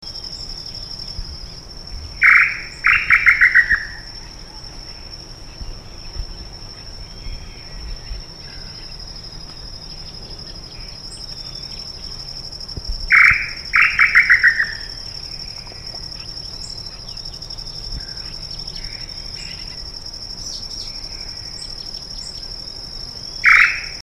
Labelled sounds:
Tataupa Tinamou (Crypturellus tataupa)
- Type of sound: call
- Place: Parauapebas, Para, Brazil
- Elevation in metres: 240
- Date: 2012-04-05 09:30